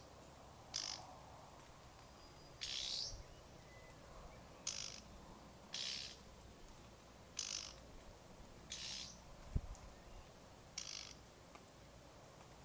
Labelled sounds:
Blyth's Reed Warbler (Acrocephalus dumetorum)
- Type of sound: alarm call